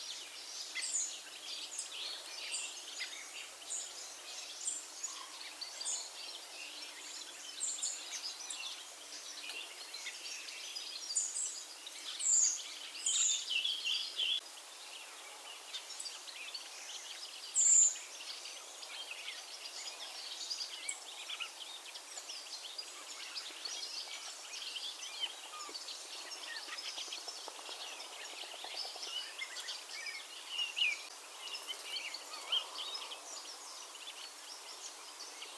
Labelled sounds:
Redwing (Turdus iliacus)
- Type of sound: call